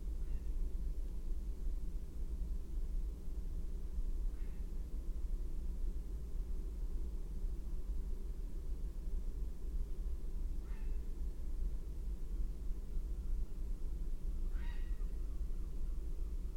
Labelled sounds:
Grey Heron (Ardea cinerea)
- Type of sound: nocturnal flight call